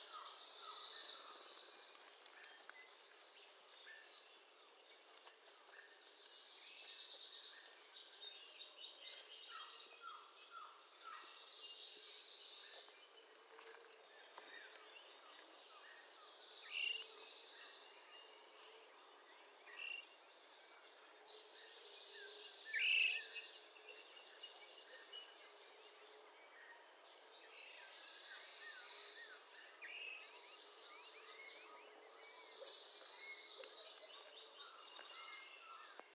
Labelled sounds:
Brown Creeper (Certhia americana)